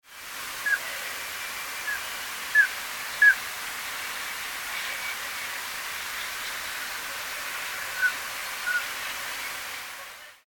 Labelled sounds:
Common Scoter (Melanitta nigra)
- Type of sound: flight call
- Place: Stockholm, Stockholm Municipality, Stockholms län, Sweden
- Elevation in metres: 50
- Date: 2022-04-20 22:00